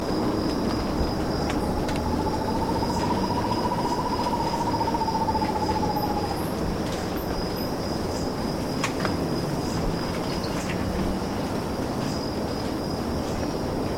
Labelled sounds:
Foothill Screech Owl (Megascops roraimae)
- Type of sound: song
- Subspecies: napensis
- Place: Macas / Cerro El Quílamo, Ecuador
- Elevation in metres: 1100
- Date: 2011-05-23 18:00
- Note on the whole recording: Named Foothill Screech-Owl by Ridgely & Greenfield (2001) for the eastern subtropics in Ecuador (west amazon basin)